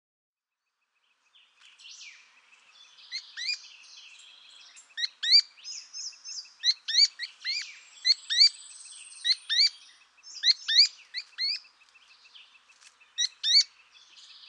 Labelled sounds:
Azara's Spinetail (Synallaxis azarae)
- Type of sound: song
- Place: Potreros de Yala, Jujuy, Argentina
- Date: 2013-10-19 08:00